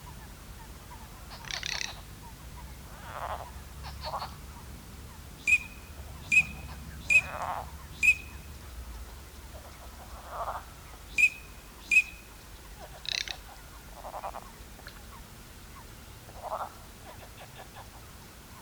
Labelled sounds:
Eurasian Teal (Anas crecca)
- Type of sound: flight call